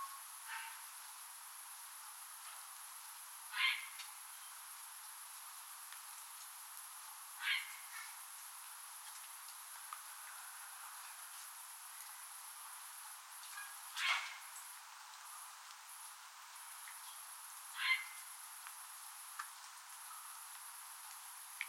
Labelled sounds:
Grey Heron (Ardea cinerea)
- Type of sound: flight call